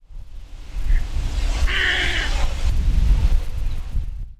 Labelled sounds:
Little Egret (Egretta garzetta)
- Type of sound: flight call
- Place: Eilot bassin, HaArava Region, Be'er Sheva, South District, Israel
- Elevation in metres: 20
- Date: 2016-04-12 19:22